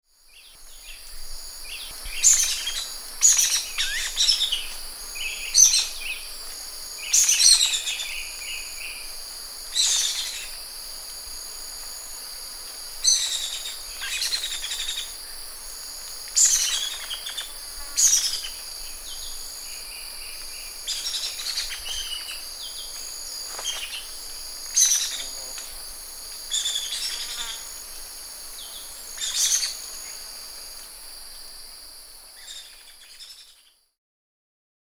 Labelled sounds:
Rufous Coucal (Centropus unirufus)
- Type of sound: song
- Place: Luzon, Cagayan Province, Isabella, Sierra Madre Mts., Mt. Hamut, Philippines